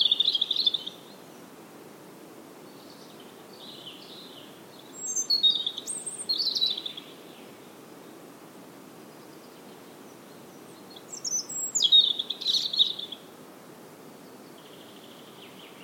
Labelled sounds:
European Robin (Erithacus rubecula)
- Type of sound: song